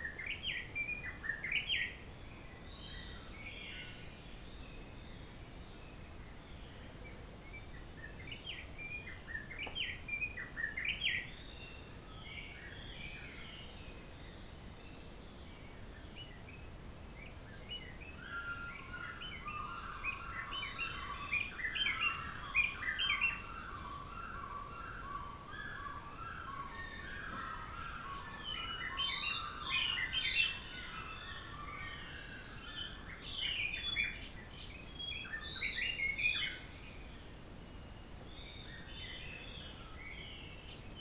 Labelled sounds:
White-browed Robin-Chat (Cossypha heuglini)
- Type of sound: song